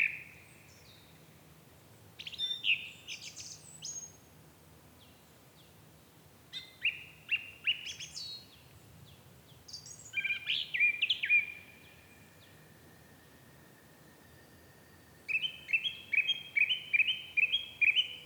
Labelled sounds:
Song Thrush (Turdus philomelos)
- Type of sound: song